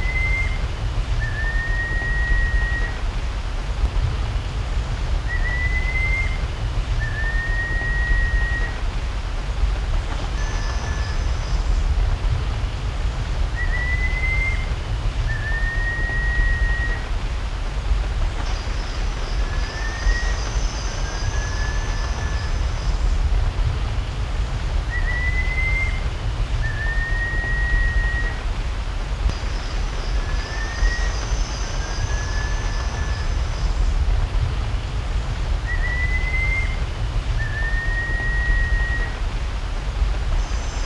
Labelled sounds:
Eastern Striolated Puffbird (Nystalus striolatus)